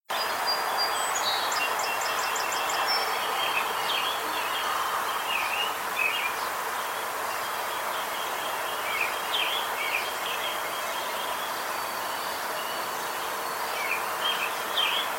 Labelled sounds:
Song Sparrow (Melospiza melodia)
- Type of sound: song
- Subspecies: melodia
- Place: Yard, Croton, New York, United States
- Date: 2015-04-13 06:00
- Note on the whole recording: Resident male; I was not present during recording